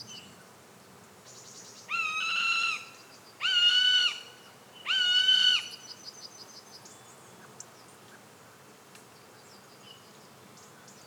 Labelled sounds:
Common Buzzard (Buteo buteo)
- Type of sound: begging call